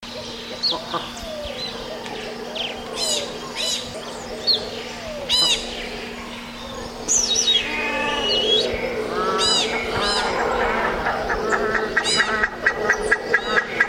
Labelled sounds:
Buff-necked Ibis (Theristicus caudatus)
- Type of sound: song
- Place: Modulos de Apure, Venezuela
- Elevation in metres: 90
- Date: 2010-02-01 00:00